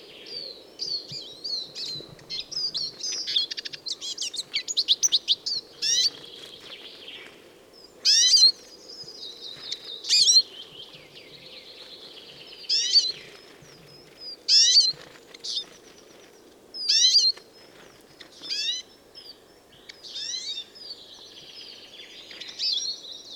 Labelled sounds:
Eurasian Siskin (Spinus spinus)
- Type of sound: call
- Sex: female, male
- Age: adult
- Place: Sgeith Chùrr, Highland, Scotland, United Kingdom
- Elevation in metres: 220
- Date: 2020-05-04 11:30
- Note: Adult pair interacting in a tree